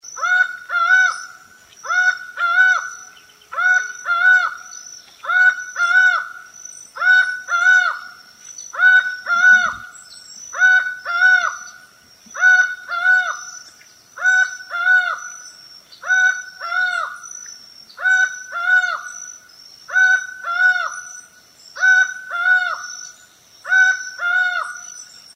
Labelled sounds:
Laughing Falcon (Herpetotheres cachinnans)
- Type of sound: song
- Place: Fazenda Jatobatuba, Itanhaém, São Paulo, Brazil
- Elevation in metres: 20
- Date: 2015-04-12 09:30